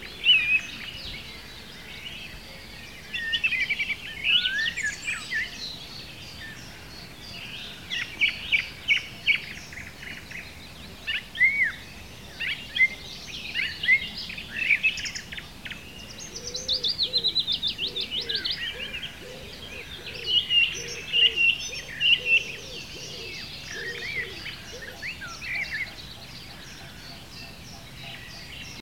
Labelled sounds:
Song Thrush (Turdus philomelos)
- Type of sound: song